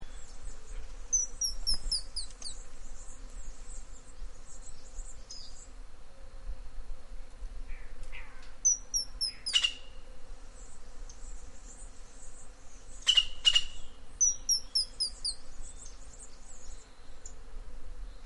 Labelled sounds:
Amazilia Hummingbird (Amazilis amazilia)
- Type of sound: song
- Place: Chaparri Lodge, Lambayeque, Peru
- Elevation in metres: 440
- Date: 2011-05-10 06:22
- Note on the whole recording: Bird perched fairly close, giving gentle, cascading song